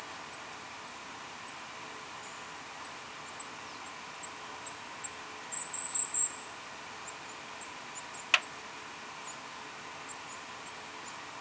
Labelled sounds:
Goldcrest (Regulus regulus)
- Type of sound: nocturnal flight call
- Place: Skanörs södra stadspark, Vellinge Municipality, Skåne län, Sweden
- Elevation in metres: 0
- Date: 2020-10-12 05:30